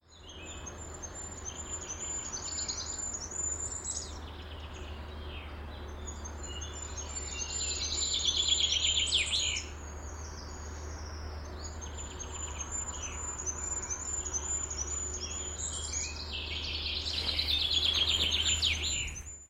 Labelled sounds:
Goldcrest (Regulus regulus)
- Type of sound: song
- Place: Berlin, Berlin, Germany
- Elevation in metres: 70
- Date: 2008-04-30 00:00